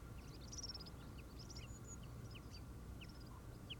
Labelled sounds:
European Serin (Serinus serinus)
- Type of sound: flight call
- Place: Carolles, Manche, Normandie, France
- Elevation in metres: 60
- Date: 2021-09-22 08:00